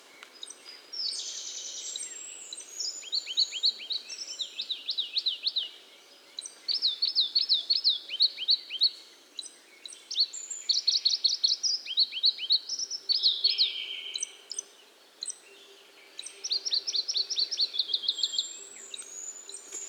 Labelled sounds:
Pallas's Leaf Warbler (Phylloscopus proregulus)
- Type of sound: song
- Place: Bol'shaya Rechka, Irkutsky District, Irkutskaya oblast', Russian Federation
- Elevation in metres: 460
- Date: 2019-06-18 11:00